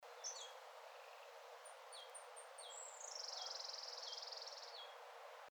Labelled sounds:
Gansu Leaf Warbler (Phylloscopus kansuensis)
- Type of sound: song
- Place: Lianhua Mountain Gansu Province, China
- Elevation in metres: 3000
- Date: 2022-06-28 6:48